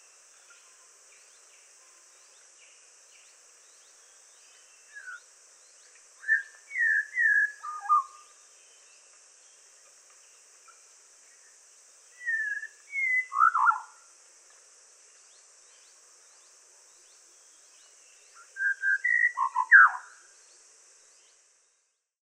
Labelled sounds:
Andaman Shama (Copsychus albiventris)
- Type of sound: song